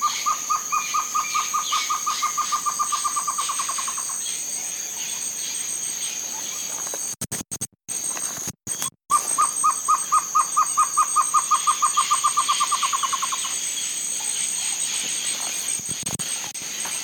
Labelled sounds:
Great Antshrike (Taraba major)
- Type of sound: song